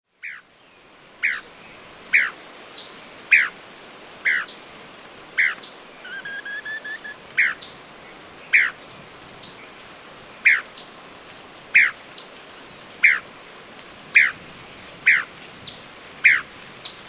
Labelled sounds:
Olivaceous Elaenia (Elaenia mesoleuca)
- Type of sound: chamado
- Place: Pindobas IV, Conceicao do Castelo-ES, Espírito Santo, Brazil
- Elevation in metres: 1060
- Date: 2017-10-19 07:50